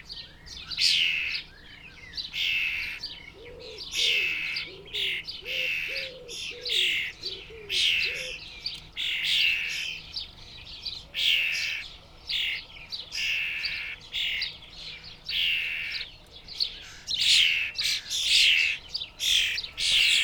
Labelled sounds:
Common Starling (Sturnus vulgaris)